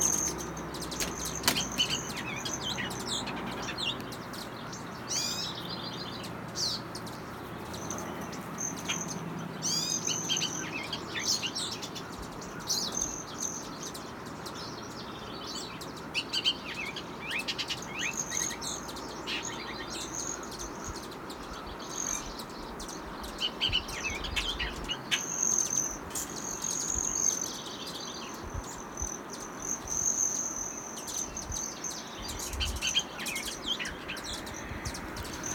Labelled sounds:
Bullock's Oriole (Icterus bullockii)
- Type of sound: call